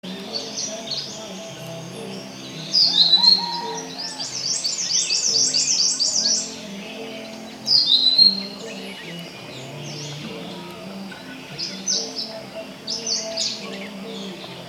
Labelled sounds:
Hartert's Leaf Warbler (Phylloscopus goodsoni)
- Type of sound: call, song
- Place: Tatkon, Yamethin, Naypyidaw Union Territory, Myanmar
- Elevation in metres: 440
- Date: 2015-10-19 07:00